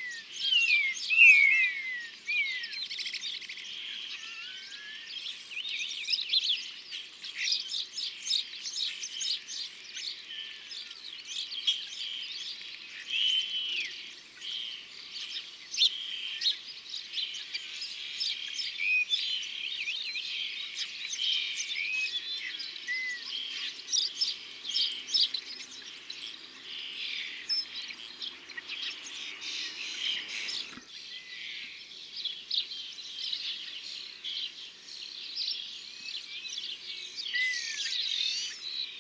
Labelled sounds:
Spotless Starling (Sturnus unicolor)